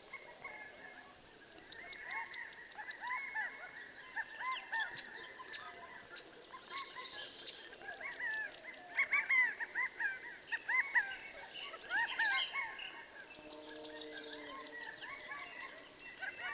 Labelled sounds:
California Quail (Callipepla californica)